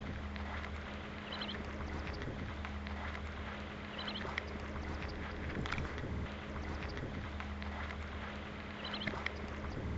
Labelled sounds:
Terek Sandpiper (Xenus cinereus)
- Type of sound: flight call
- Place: Cheboksary, gorod Cheboksary, Chuvashia, Russian Federation
- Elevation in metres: 70
- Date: 2013-08-04 11:30